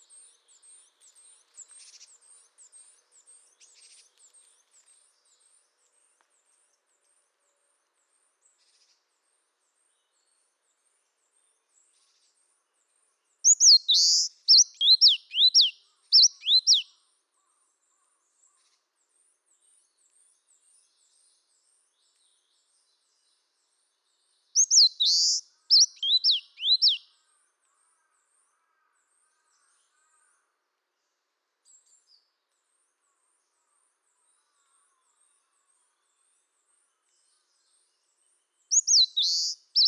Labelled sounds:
Eastern Crowned Warbler (Phylloscopus coronatus)
- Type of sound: song